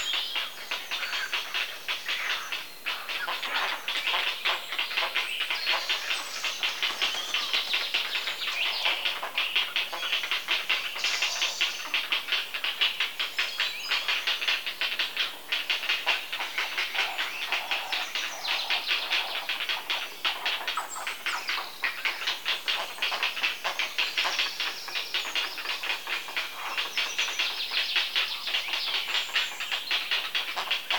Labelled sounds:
Grey Heron (Ardea cinerea)